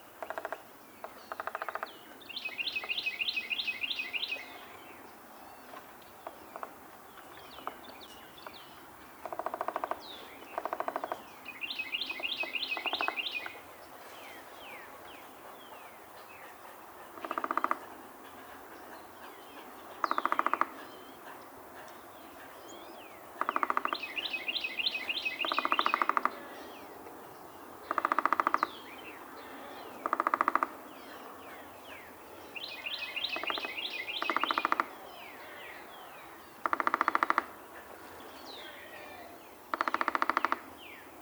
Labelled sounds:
Downy Woodpecker (Dryobates pubescens)